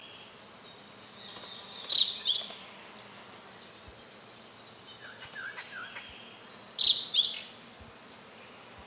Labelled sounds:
Orange-billed Nightingale-Thrush (Catharus aurantiirostris)
- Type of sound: song
- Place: Cerro de San Juan, Nayarit, Mexico
- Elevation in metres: 1000
- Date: 2002-03-30 09:00
- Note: ID certainty 100%. (Archiv. tape 144 side A track 29 seq. B)